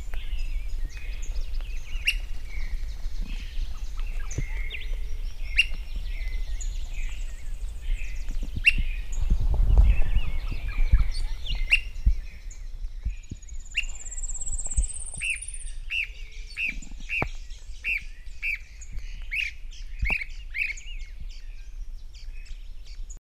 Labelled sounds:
Brown-crested Flycatcher (Myiarchus tyrannulus)
- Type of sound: call